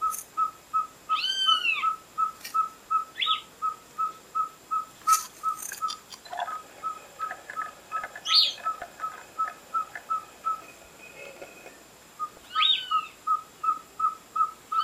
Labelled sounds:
Lesser Elaenia (Elaenia chiriquensis)
- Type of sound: song